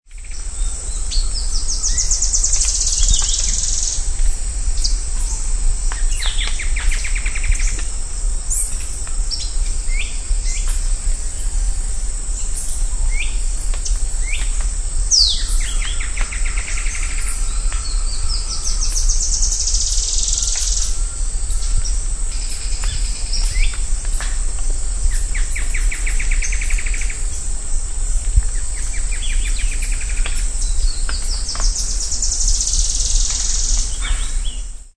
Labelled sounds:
Ash-winged Antwren (Euchrepomis spodioptila)
- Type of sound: song
- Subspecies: signata
- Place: ACTS, Loreto, Peru
- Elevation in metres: 120
- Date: 2010-06-14 9:45
- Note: Not seen; id based on range (anyone confirm?). With canopy flock